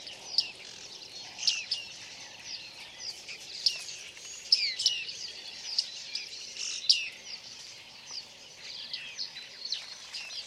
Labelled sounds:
Bearded Reedling (Panurus biarmicus)
- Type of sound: call
- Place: Grystaviken, Enköping, Uppsala län, Sweden
- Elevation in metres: 0
- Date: 2018-05-16 06:00
- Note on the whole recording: Less common call type 00:06.5